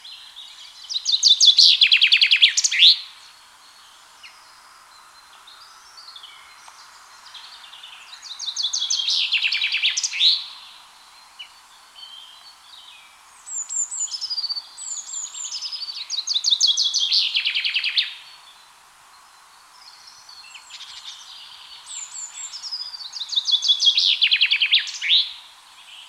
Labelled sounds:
Common Chaffinch (Fringilla coelebs)
- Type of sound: song
- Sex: male
- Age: adult
- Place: Hall, Brummen, Gelderland, Netherlands
- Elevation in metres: 20
- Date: 2019-02-24 10:00
- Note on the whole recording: Singing in a tree